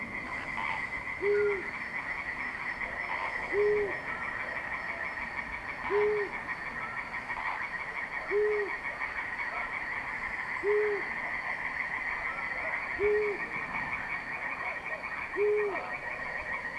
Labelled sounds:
Long-eared Owl (Asio otus)
- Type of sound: song
- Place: Lesvos, Skala Kallonis and environment, Greece
- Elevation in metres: 0
- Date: 2023-05-04 22:06